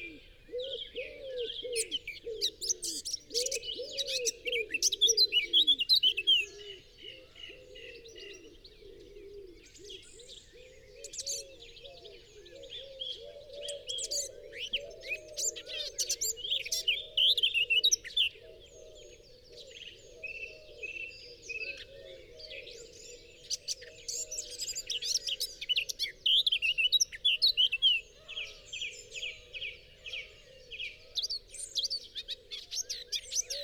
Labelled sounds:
Eurasian Blackcap (Sylvia atricapilla)
- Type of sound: song